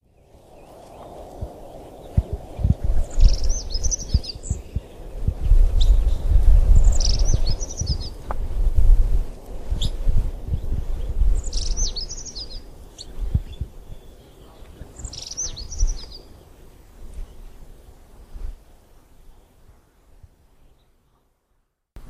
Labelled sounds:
Brown Accentor (Prunella fulvescens)
- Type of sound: song
- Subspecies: fulvescens
- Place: Khankhongor, Omnogovi, Mongolia
- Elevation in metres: 1600
- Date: 2013-05-14 10:30